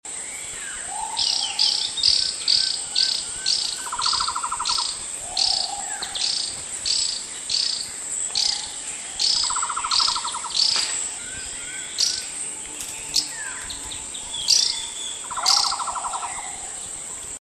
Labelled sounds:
Rufous-bellied Antwren (Isleria guttata)
- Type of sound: alarm call
- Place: Saint-Eugène, Petit Saut lake, French Guiana
- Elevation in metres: 50
- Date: 2004-10-16